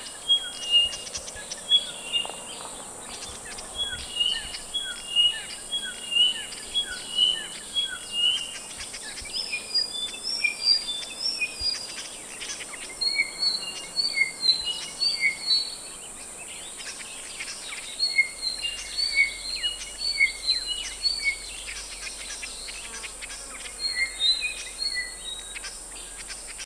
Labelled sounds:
Black-lored Cisticola (Cisticola nigriloris)
- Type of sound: birds